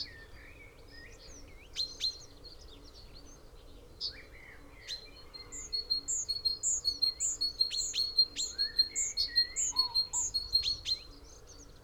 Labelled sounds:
Great Tit (Parus major)
- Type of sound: call, song
- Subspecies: newtoni
- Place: Great Britain (near Helperthorpe), North Yorkshire, England, United Kingdom
- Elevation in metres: 80
- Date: 2019-03-22 05:52
- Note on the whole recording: Great tit call ... not filtered ... SASS used as front line mic ... background noise ... taken from extended recording